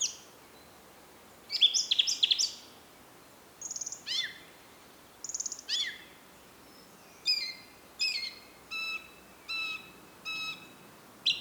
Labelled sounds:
Song Thrush (Turdus philomelos)
- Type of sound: song